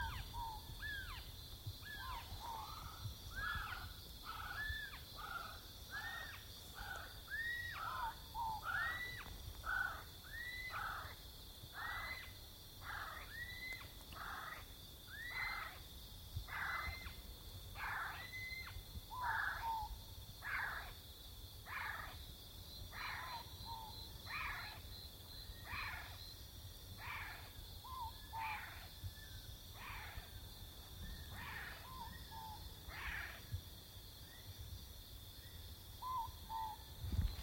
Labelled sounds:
North Island Brown Kiwi (Apteryx mantelli)
- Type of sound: call
- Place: Te Tii, Far North District, Northland, New Zealand
- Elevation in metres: 40
- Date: 2020-01-17 22:30